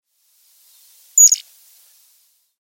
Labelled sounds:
Spectacled Tyrant (Hymenops perspicillatus)
- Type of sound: de Mayo, Buenos Aires ? song
- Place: Puente Barral, Argentina
- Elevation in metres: 25
- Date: 2006-12-24